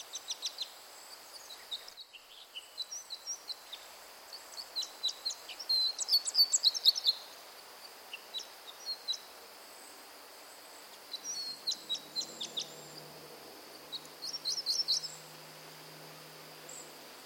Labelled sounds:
Red Crossbill (Loxia curvirostra)